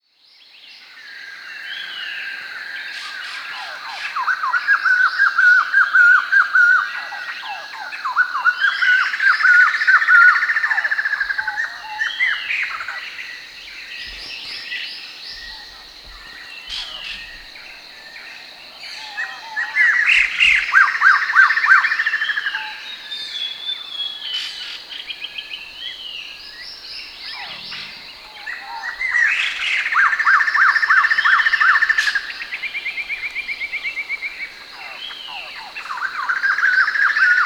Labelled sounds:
White-crested Laughingthrush (Garrulax leucolophus)
- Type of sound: song
- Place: Thikhong Substation, Thung Yai Naresuan Wildlife Sanctuary, Thailand
- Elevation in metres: 800
- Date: 2017-04-16 07:35